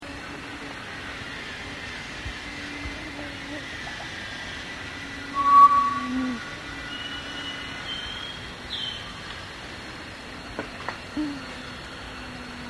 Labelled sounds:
Grey Tinamou (Tinamus tao)
- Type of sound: song, a single song
- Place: Serranías Beu & Chepete, Pilón Lajas Biosphere R., La Paz, Bolivia
- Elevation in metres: 750
- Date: 1998-09-22 9:55
- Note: Is answered in the distance. At 1000 m. LNS #101676